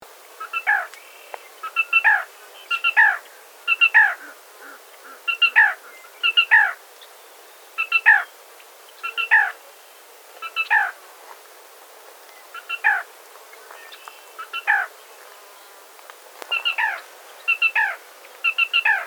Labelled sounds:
Black Rail (Laterallus jamaicensis)
- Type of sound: song
- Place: Fort Lyon Marshes, Bent Co., Colorado, United States
- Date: 2008-05-04 02:45